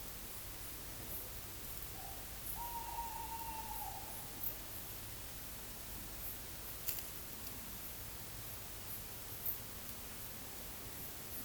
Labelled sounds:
Tawny Owl (Strix aluco)
- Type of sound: song